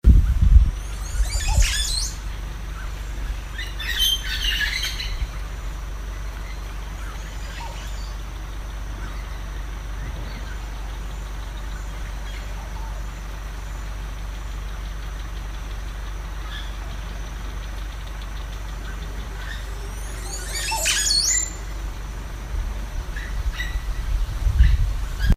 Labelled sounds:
Montezuma Oropendola (Psarocolius montezuma)
- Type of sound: song
- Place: Hotel Castillo del Arenal, El Castillo, Costa Rica
- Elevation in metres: 600
- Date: 2016-07-27 17:30
- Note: About 35ft up in a tree directly above me